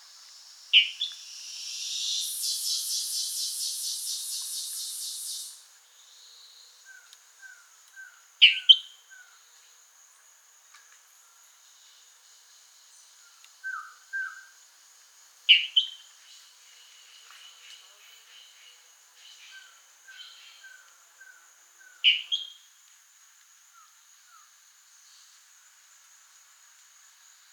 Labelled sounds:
Dwarf Tyrant-Manakin (Tyranneutes stolzmanni)
- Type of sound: song
- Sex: male
- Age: adult
- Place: San Lorenzo de Pampa, Beni, BO, Bolivia
- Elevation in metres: 170
- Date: 2023-10-20 16:34
- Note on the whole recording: not seen; medium height; location a.k.a. Km 632 Track; disturbed forest, medium toward subcanopy